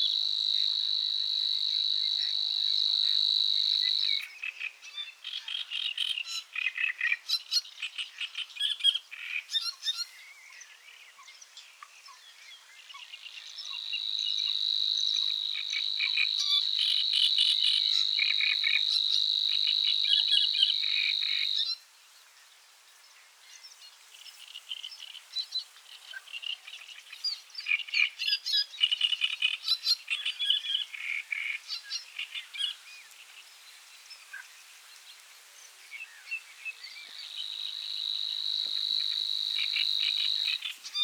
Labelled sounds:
Savi's Warbler (Locustella luscinioides)
- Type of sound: song